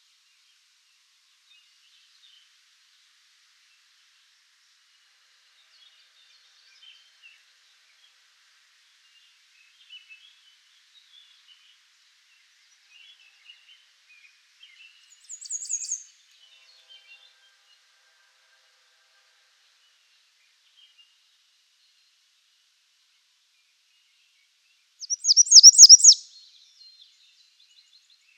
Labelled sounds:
American Redstart (Setophaga ruticilla)
- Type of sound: song